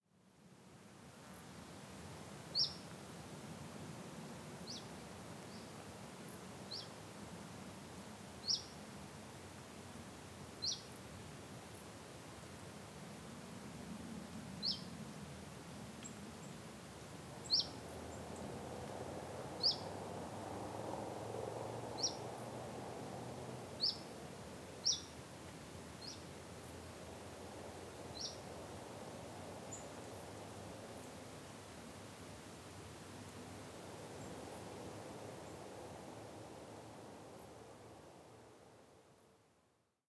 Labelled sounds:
Common Chiffchaff (Phylloscopus collybita)
- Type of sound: call
- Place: Naturpark Stromberg-Heuchelberg, Baden-Württemberg, Germany
- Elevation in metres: 380
- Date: 2017-09-22 15:35
- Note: Sweeoo call. At the edge of dense young deciduous forest stands. High Pass Filter 75 Hz 48 dB, 400 Hz 6 dB. Common Chiffchaff (Phylloscopus collybita) sweeoo calls 2017